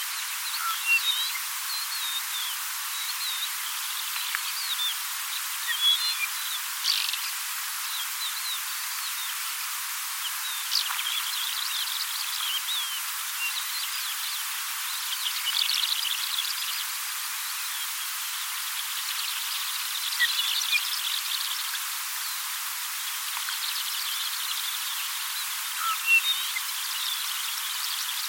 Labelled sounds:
Dupont's Lark (Chersophilus duponti)
- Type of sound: call
- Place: Campo de Belchite (near Vinaceite), Teruel, Aragón, Spain
- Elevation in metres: 240
- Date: 2015-03-08 11:00